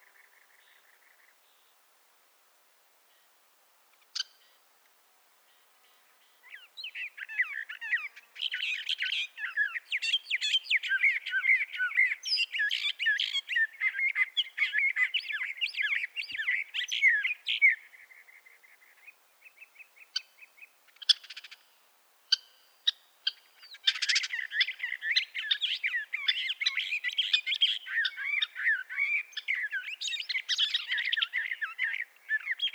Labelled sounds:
Bendire's Thrasher (Toxostoma bendirei)
- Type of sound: song